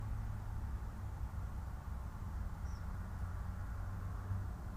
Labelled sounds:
Tree Pipit (Anthus trivialis)
- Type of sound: nocturnal flight call
- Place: Saint-Avertin, Indre-et-Loire, Centre-Val de Loire, France
- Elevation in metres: 80
- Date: 2020-08-07 05:40